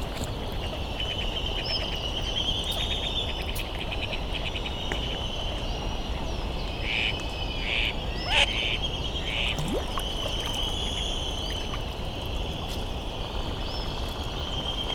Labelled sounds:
Laysan Duck (Anas laysanensis)
- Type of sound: call